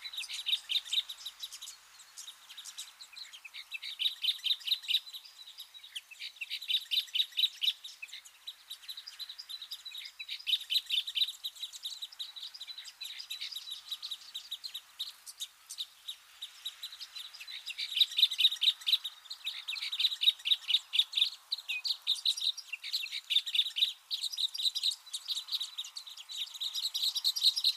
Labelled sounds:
Red Crossbill (Loxia curvirostra)